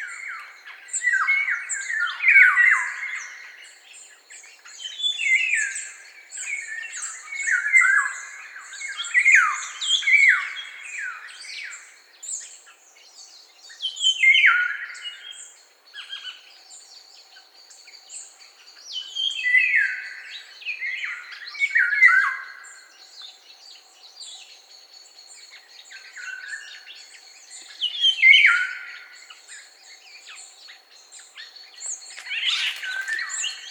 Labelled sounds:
Eurasian Golden Oriole (Oriolus oriolus)